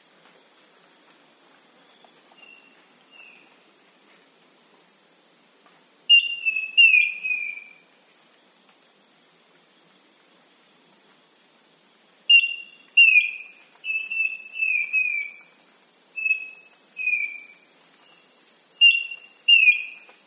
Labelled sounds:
Chestnut-backed Antbird (Poliocrania exsul)
- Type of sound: song